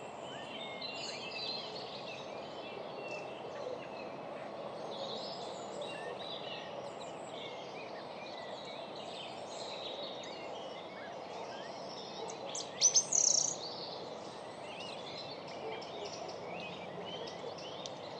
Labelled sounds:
Song Thrush (Turdus philomelos)
- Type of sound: song